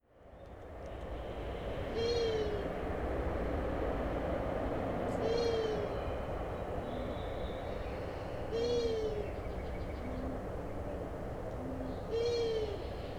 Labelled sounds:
Long-eared Owl (Asio otus)
- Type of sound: call, song
- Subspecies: otus
- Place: Strenzfeld, Sachsen-Anhalt, Germany
- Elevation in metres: 80
- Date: 2016-05-02 23:14